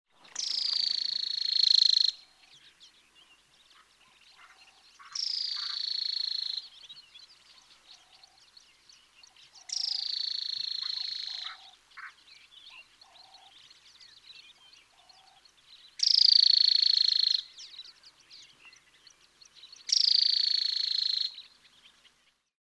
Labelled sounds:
Namaqua Warbler (Phragmacia substriata)
- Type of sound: song
- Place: Karoopoort, R355, Western Cape, South Africa
- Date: 2017-09-18 07:00